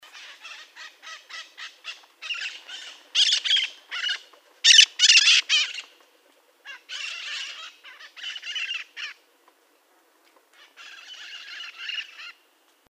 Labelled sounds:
White-eyed Parakeet (Psittacara leucophthalmus)
- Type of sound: call
- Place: ACP Abra Patricia-Alto Nieva, San Martín, Peru
- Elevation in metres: 1950
- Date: 2009-12-18 07:30